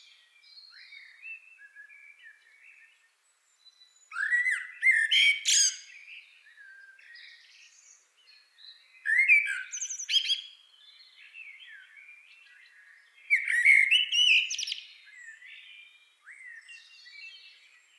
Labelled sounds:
Common Blackbird (Turdus merula)
- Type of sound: song